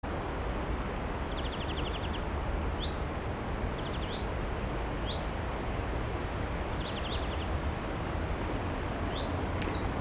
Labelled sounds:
Common Chiffchaff (Phylloscopus collybita)
- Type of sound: begging call, call
- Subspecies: abietinus
- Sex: female, male
- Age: juvenile
- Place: Botanicheskiy sad (near Cheboksary), Gorod Cheboksary, Chuvashia Republic, Russian Federation
- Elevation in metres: 180
- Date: 2019-06-26 08:00